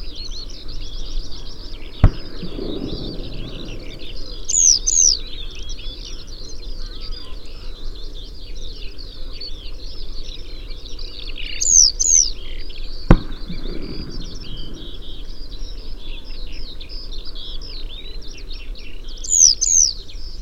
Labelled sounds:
Western Yellow Wagtail (Motacilla flava)
- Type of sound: call